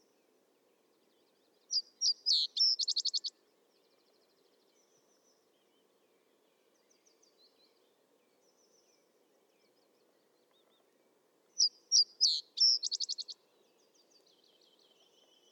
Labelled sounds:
Common Reed Bunting (Emberiza schoeniclus)
- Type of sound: song